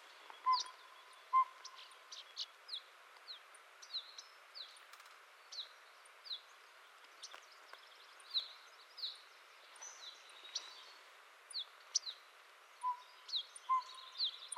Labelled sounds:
Northern Pygmy Owl (Glaucidium californicum)
- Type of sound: song